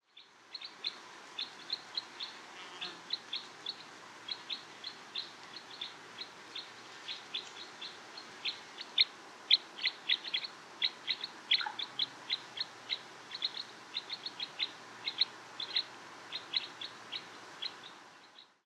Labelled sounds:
Red Crossbill (Loxia curvirostra)
- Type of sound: flight call
- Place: Kåddis, Umeå, Västerbottens län, Sweden
- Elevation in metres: 60
- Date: 2023-07-20 06:00